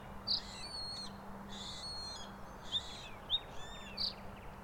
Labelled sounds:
Water Rail (Rallus aquaticus)
- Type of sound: call
- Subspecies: aquaticus
- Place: Gmina Czarna (near Grabiny), Dębica County, Podkarpackie Voivodeship, Poland
- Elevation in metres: 180
- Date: 2023-04-23 02:30